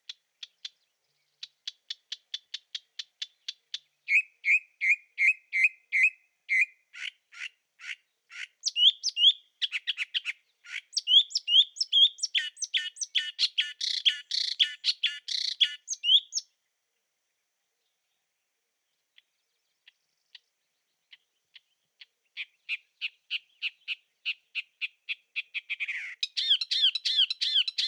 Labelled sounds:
Thick-billed Warbler (Arundinax aedon)
- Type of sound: song